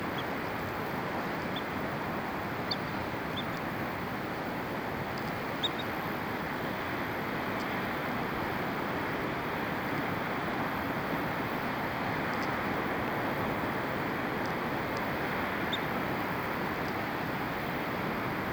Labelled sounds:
Arctic Tern (Sterna paradisaea)
- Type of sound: flight call, nocturnal flight call
- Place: Ouessant, Finistère, Bretagne, France
- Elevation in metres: 20
- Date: 2020-08-23 01:00